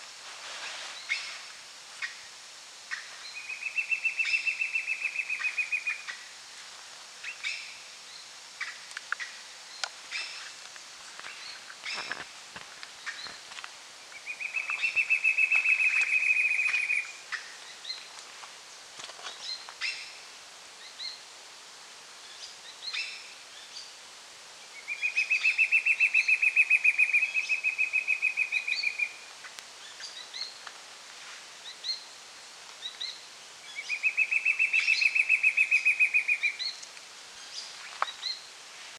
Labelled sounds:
Western Fire-eye (Pyriglena maura)
- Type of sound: song